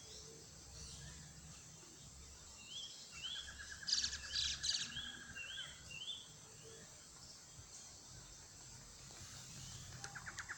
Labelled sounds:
Barred Antshrike (Thamnophilus doliatus)
- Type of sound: song